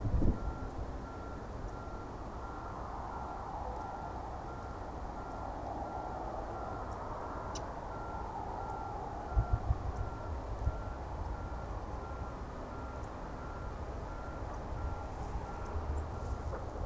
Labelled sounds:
Wilson's Warbler (Cardellina pusilla)
- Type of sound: call
- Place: Cut Bank, Glacier County, Montana, United States
- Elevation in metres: 1100
- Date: 2016-09-14 08:06